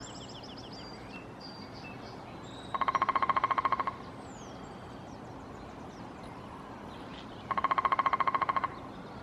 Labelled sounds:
Downy Woodpecker (Dryobates pubescens)
- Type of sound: drumming
- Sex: female
- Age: adult
- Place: San Francisco Peninsula (near Moss Beach), San Mateo County, California, United States
- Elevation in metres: 10
- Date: 2020-04-18 11:00
- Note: Extracted from video. Female drumming near top of a telephone pole